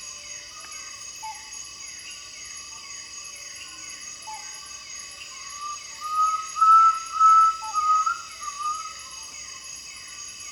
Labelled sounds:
Oriental Bay Owl (Phodilus badius)
- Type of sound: song